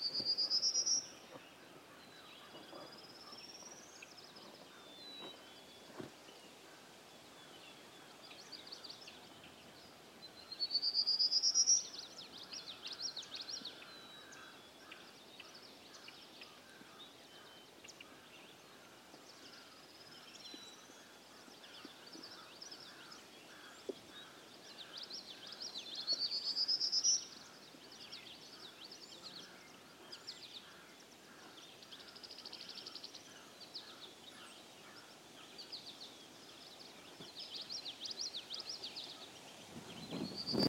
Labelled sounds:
Prairie Warbler (Setophaga discolor)
- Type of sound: song